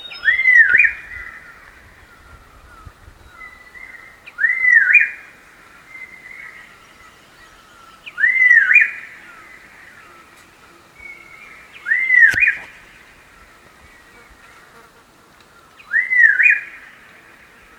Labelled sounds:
Assam Laughingthrush (Trochalopteron chrysopterum)
- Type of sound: song